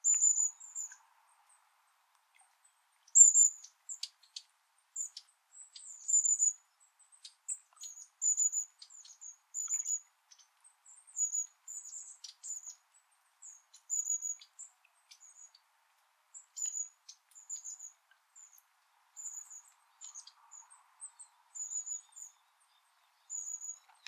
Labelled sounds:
Long-tailed Tit (Aegithalos caudatus)
- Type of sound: call
- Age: adult
- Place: Landkreis Dahme-Spreewald (near Heidesee), Brandenburg, Germany
- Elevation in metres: 30
- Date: 2023-10-25 11:34